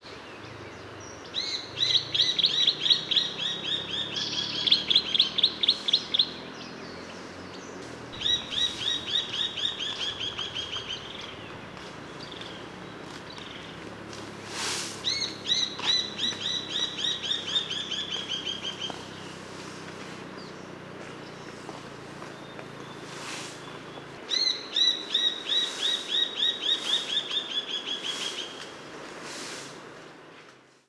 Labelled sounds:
Bay Woodpecker (Blythipicus pyrrhotis)
- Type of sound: song
- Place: Phong Nha-Ke Bang National Park, Bo Trach District, Quang Binh province, Vietnam
- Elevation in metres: 260
- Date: 2013-01-13 06:57